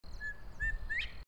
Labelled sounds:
Spot-bellied Bobwhite (Colinus leucopogon)
- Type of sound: song
- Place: Getsemaní-Heredia, Costa Rica
- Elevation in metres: 1300
- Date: 2009-07-21